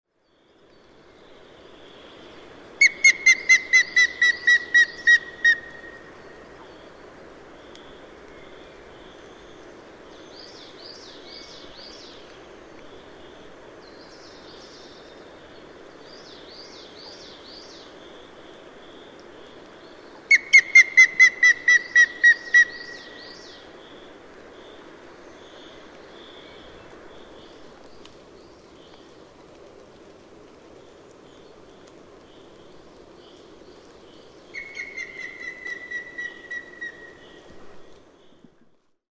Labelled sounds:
Grey-headed Woodpecker (Picus canus)
- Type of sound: song
- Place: Dreisäuler Wald, Linderhof, Oberammergau, Bavaria, Germany
- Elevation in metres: 1300
- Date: 2013-05-02 15:47
- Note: same individual as XC133207. Grey headed woodpecker singing in montane forest with the ground still covered in snow. Recording Equipment: Telinga Pro 7 Stereo Dat Mic, Sounddevices 702